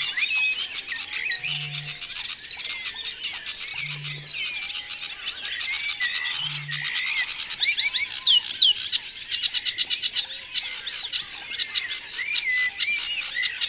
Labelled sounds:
Sedge Warbler (Acrocephalus schoenobaenus)